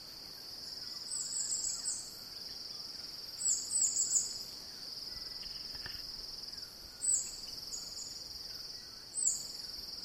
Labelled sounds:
Black Sunbird (Leptocoma aspasia)
- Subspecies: auriceps
- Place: Jalan Logging Besar, East Morotai, Morotai Island, North Maluku, Indonesia
- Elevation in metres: 820
- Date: 2014-07-07 13:42